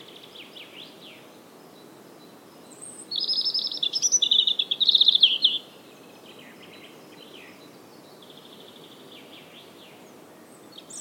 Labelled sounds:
European Robin (Erithacus rubecula)
- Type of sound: song